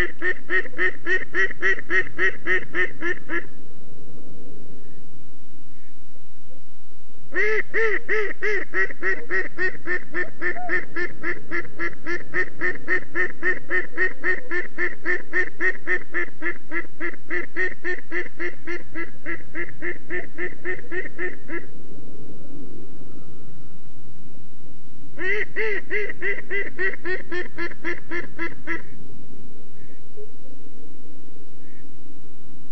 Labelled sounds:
Mallard (Anas platyrhynchos)
- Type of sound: call